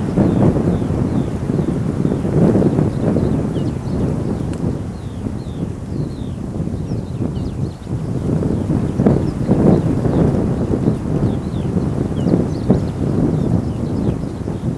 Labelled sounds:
Eurasian Skylark (Alauda arvensis)
- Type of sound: song